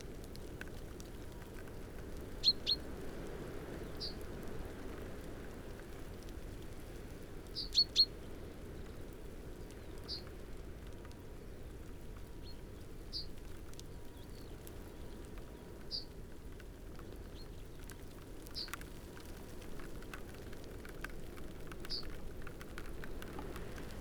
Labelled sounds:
Common Chaffinch (Fringilla coelebs)
- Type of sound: call
- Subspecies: coelebs
- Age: adult
- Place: Ryedale District (near Helperthorpe), North Yorkshire, England, United Kingdom
- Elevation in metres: 90
- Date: 2022-04-07 06:38
- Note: Chaffinch call ... not edited ... background noise ... raining